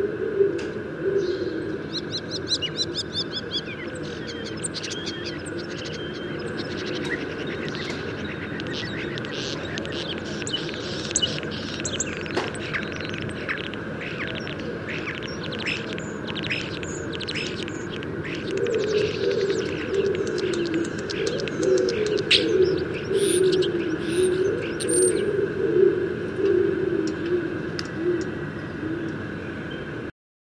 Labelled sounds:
Common Starling (Sturnus vulgaris)
- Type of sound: song